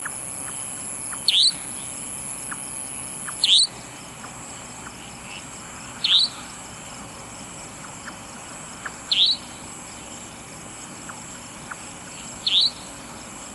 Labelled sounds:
Savanna Nightjar (Caprimulgus affinis)
- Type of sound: song
- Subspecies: affinis
- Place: Singapore
- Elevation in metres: 10
- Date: 2010-07-19